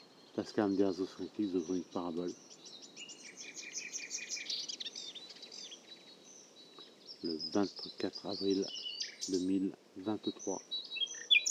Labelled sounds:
Common Nightingale (Luscinia megarhynchos)
- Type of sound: song